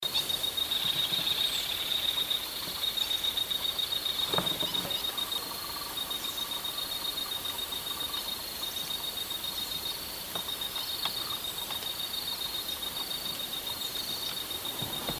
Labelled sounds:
Least Grebe (Tachybaptus dominicus)
- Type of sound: Duet call
- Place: Serra da Bocaina, Bananal, São Paulo, Brazil
- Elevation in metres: 1200
- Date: 2013-03-30 18:30